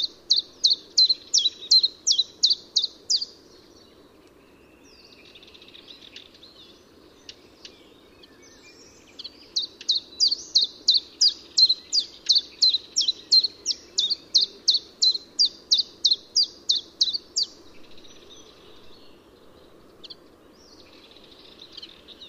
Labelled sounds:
Common Chiffchaff (Phylloscopus collybita)
- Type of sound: song